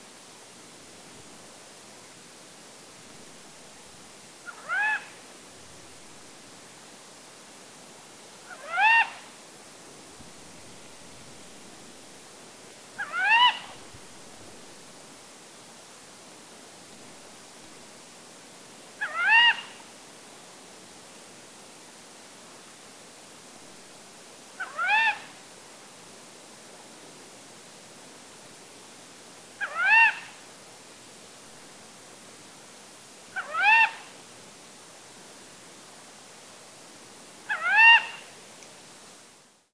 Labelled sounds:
Boreal Owl (Aegolius funereus)
- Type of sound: call